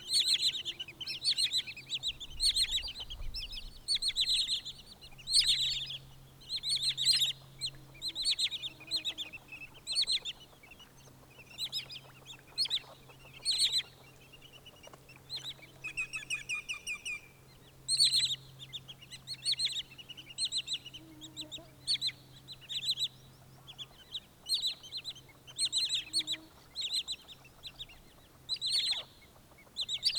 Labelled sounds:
Wood Sandpiper (Tringa glareola)